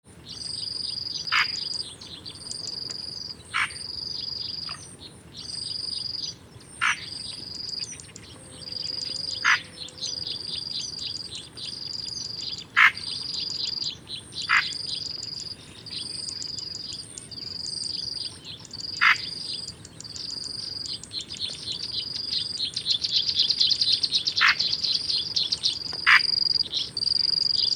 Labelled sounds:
Oriental Reed Warbler (Acrocephalus orientalis)
- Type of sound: call
- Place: Prolay, Kouk Thlok Kraom, Cambodia
- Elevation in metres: 20
- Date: 2012-12-25 09:37